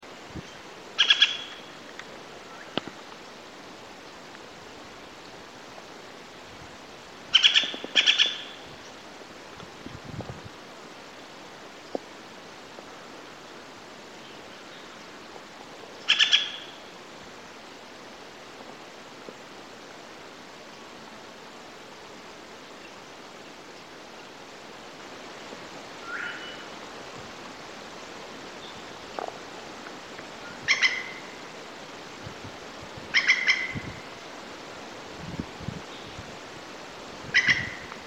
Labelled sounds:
White-tailed Jay (Cyanocorax mystacalis)
- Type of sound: call
- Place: Ecuador Reserva Militar Arenillas, El Oro, Ecuador
- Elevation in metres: 50
- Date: 2010-08-04 9:40